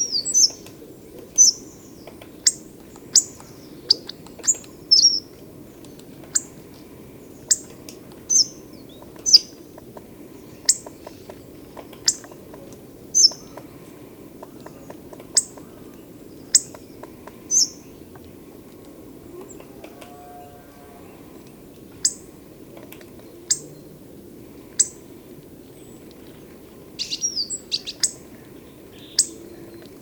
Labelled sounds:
Hawfinch (Coccothraustes coccothraustes)
- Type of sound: song